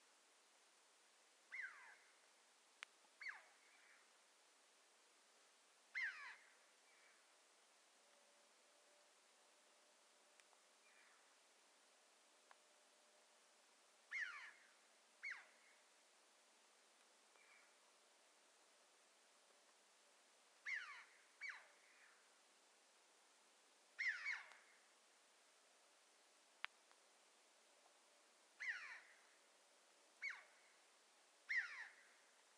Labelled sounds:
Red-billed Chough (Pyrrhocorax pyrrhocorax)
- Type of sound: call